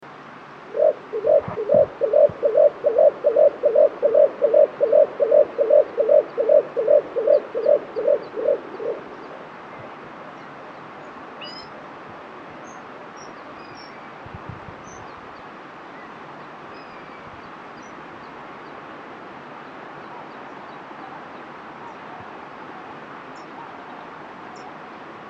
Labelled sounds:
White-winged Collared Dove (Streptopelia reichenowi)
- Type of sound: song
- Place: Melka Ghuba, Oromia, Ethiopia
- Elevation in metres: 750
- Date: 2015-12-20